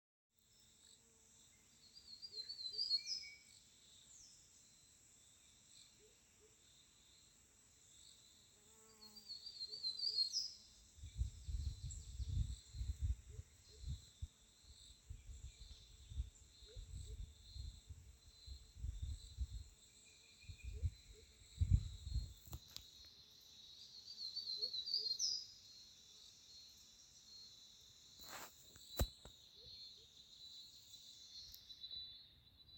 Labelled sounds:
Fan-tailed Warbler (Basileuterus lachrymosus)
- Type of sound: song
- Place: El Sauce, León, Nicaragua
- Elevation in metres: 650
- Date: 2021-04-21 08:22